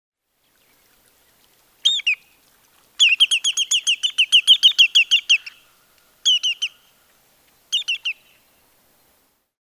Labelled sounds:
Lesser Yellowlegs (Tringa flavipes)
- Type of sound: call, flight call
- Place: River Lakes Conservation Area near Viera, Brevard Co, Florida, United States
- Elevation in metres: 0
- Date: 2018-11-29 09:22
- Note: it called once and then took flight and called